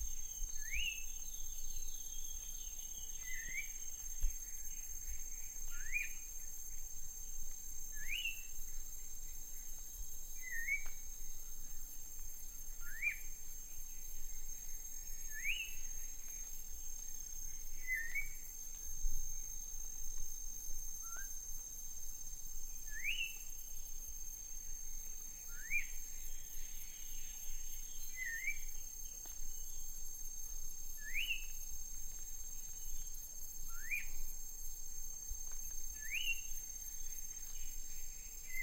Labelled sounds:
Red-throated Alethe (Chamaetylas poliophrys)
- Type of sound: song